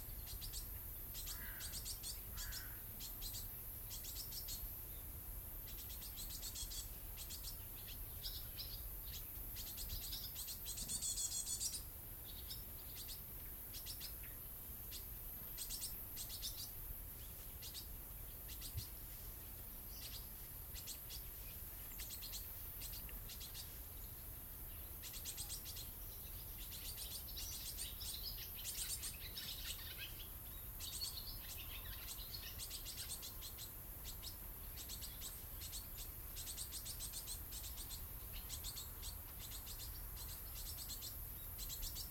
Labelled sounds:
Great Tit (Parus major)
- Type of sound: begging call